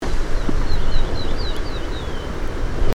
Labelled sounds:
Ortolan Bunting (Emberiza hortulana)
- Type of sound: song
- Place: Oslo kommune, Oslo, Norway
- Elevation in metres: 170
- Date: 2019-05-12 08:05
- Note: Singing once at the end of the recording